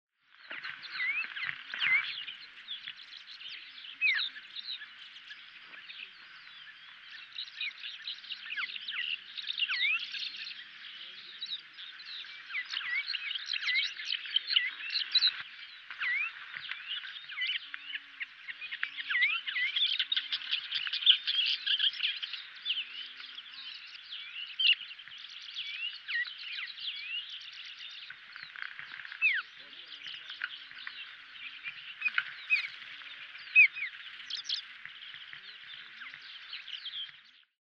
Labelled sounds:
Short-tailed Lark (Spizocorys fremantlii)
- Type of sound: call
- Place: Engikaret Lark plains, Arusha, Tanzania
- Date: 2019-10-30 08:00
- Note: Contact calls and take-off